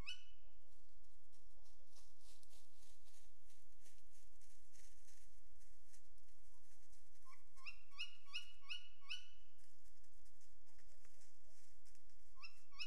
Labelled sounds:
Tawny Owl (Strix aluco)
- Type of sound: call